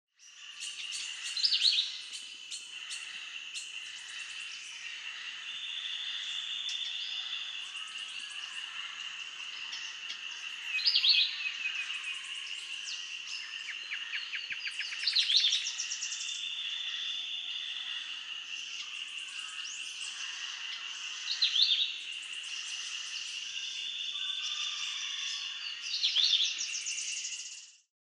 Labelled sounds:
Buff-cheeked Greenlet (Pachysylvia muscicapina)
- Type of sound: song
- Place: Mozeskreek area, W Suriname, Suriname
- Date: 2014-03-11 08:00